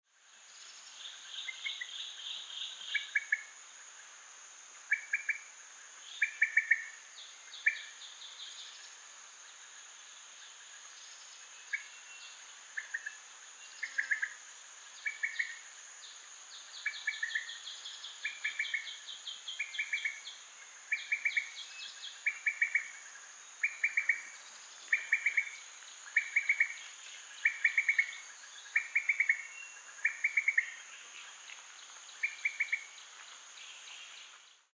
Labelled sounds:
Speckled Tinkerbird (Pogoniulus scolopaceus)
- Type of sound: song
- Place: Budongo Forest, Uganda
- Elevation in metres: 1100
- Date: 2015-03-14 10:47